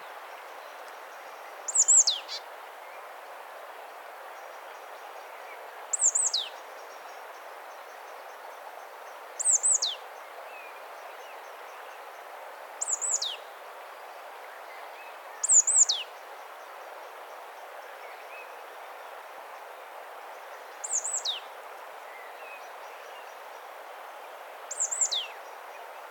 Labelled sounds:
Marsh Tit (Poecile palustris)
- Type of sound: call